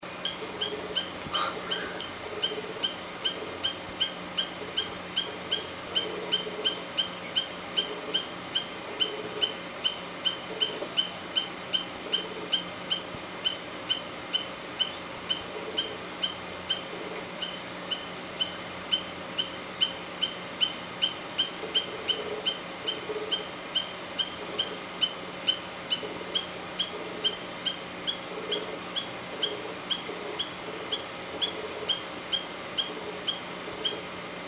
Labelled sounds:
Spur-winged Lapwing (Vanellus spinosus)
- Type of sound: call
- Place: Samburu Game Reserve, Kenya
- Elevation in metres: 875
- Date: 1997-08-24
- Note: Agitated bird calling when several Vervet Monkeys were playing near it. Another video grab converted to digital